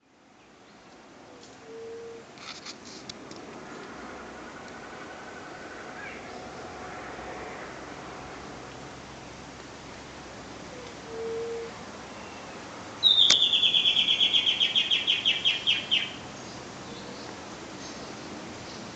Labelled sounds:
White-bellied Antbird (Myrmeciza longipes)
- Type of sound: song
- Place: Dindal, Cundinamarca, Colombia
- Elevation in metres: 600
- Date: 2015-08-04 09:30